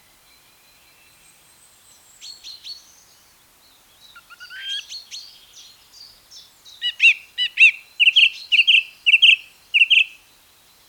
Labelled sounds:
Song Thrush (Turdus philomelos)
- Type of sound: song